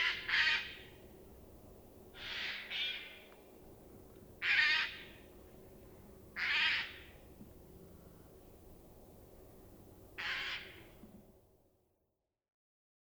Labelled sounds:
Eurasian Jay (Garrulus glandarius)
- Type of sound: call